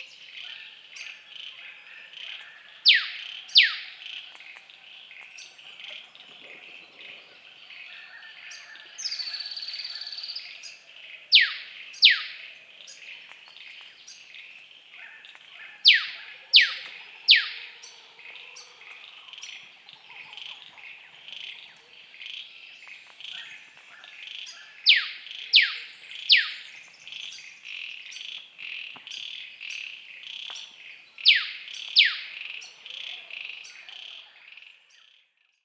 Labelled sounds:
Eastern Yellow Robin (Eopsaltria australis)
- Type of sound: call